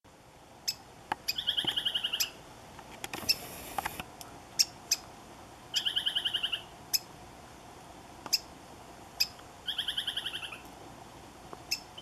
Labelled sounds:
Rufous Spinetail (Synallaxis unirufa)
- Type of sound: alarm call
- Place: DMI Arrayanal (Sector la Linda) Mistrato, Risaralda, Colombia
- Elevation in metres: 2200
- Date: 2013-08-17 08:00